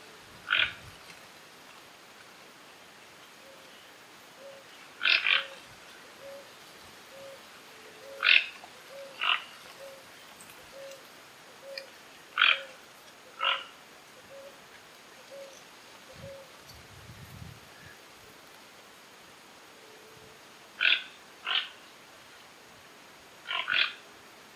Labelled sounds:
Toco Toucan (Ramphastos toco)
- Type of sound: song
- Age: adult
- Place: Cristianópolis, Fazenda Marco Polo - Goiás, Brazil
- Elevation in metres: 800
- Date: 2022-07-09 16:32